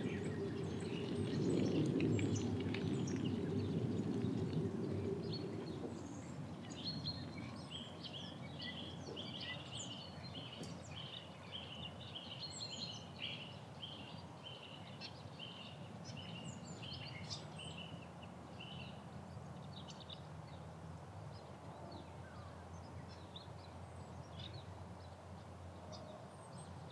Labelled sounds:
Common Starling (Sturnus vulgaris)